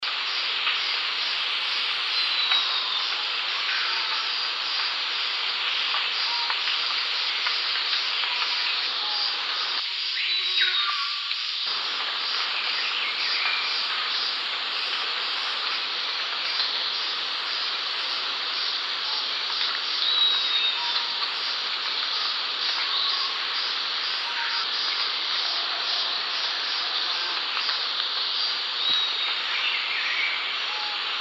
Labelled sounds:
Semicollared Puffbird (Malacoptila semicincta)
- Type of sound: call
- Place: Igarapé Chandless-chá, Parque Estadual Chandless, Manuel Urbano, Acre, Brazil
- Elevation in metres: 200
- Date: 2008-02-22 9:15
- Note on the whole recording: DCB 608-1, natural and after play-back